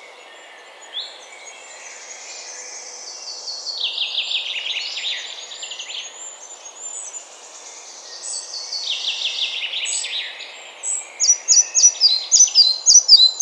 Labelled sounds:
Red-breasted Flycatcher (Ficedula parva)
- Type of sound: song